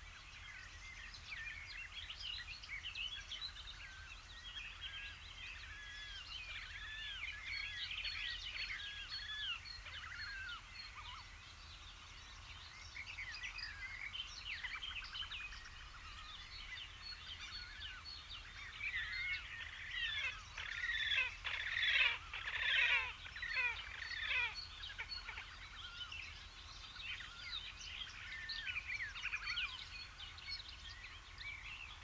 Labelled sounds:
Horned Grebe (Podiceps auritus)